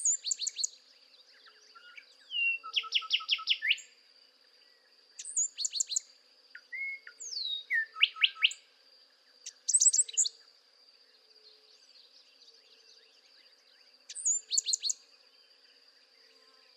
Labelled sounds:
Five-striped Sparrow (Amphispizopsis quinquestriata)
- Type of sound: song